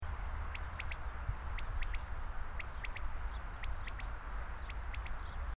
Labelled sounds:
Common Quail (Coturnix coturnix)
- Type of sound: call
- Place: Lerwick, Shetland Islands, Scotland, United Kingdom
- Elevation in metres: 10
- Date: 2022-06-09 13:00